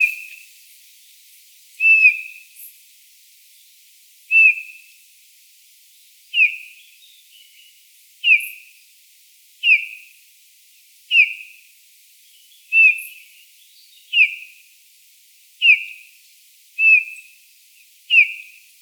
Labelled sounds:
Eurasian Bullfinch (Pyrrhula pyrrhula)
- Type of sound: call
- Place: Augsburg, Siebentischwald, (ObgaWe), Germany
- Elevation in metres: 500
- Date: 2013-08-08 08:00